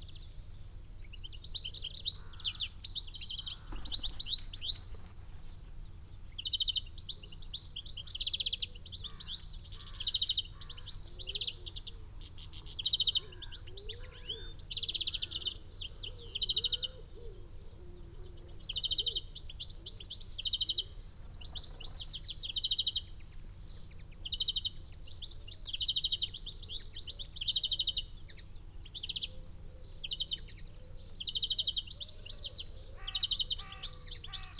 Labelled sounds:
European Goldfinch (Carduelis carduelis)